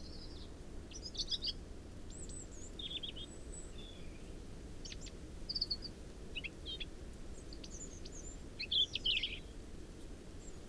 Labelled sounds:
European Robin (Erithacus rubecula)
- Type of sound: song